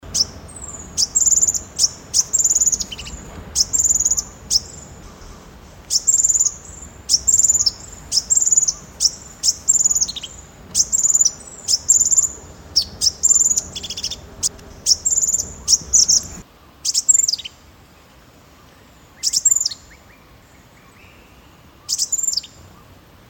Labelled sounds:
Black-throated Sunbird (Aethopyga saturata)
- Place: Lamti, Trongsa, Bhutan
- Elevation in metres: 1700
- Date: 2021-03-21 09:00